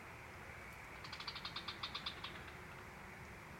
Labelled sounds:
Baillon's Crake (Zapornia pusilla)
- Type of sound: call
- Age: adult
- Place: Hensies, Hainaut, Wallonie, Belgium
- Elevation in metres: 10
- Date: 2019-07-28 02:00
- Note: "Rattle call", seems a trill of "tak" call Recorded several time on both territory 1 & 2. This one is in the territory 1 near the nest during monitoring of the first nesting proven of Baillon's Crake in Wallonia. EM172 + ZOOM H5. Not filtered recording. Continuous recording all the night